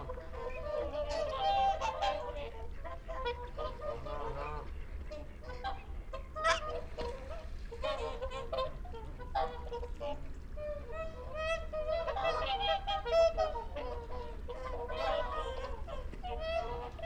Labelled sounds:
Whooper Swan (Cygnus cygnus)